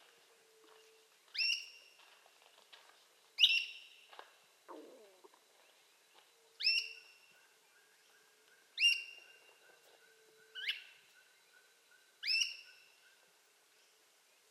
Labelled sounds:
Nutting's Flycatcher (Myiarchus nuttingi)